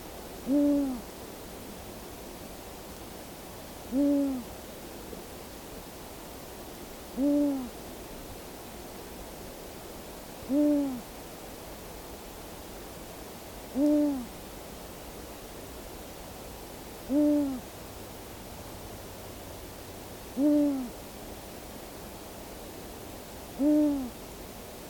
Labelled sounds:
Long-eared Owl (Asio otus)
- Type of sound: song